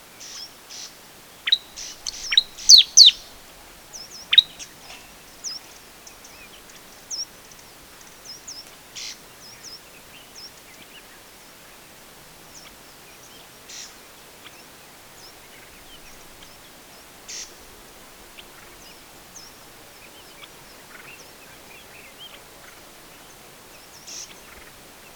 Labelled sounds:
Singing Cisticola (Cisticola cantans)
- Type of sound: song
- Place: Banda-cottage, forest edge, agricultur landscape, Mafwemiro forest, Mpwapwa, Dodoma Region, Tanzania
- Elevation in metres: 1864
- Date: 2019-06-21 06:42
- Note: Volume increase. For the time being uploaded as Cisticola cantans but ID is uncertain!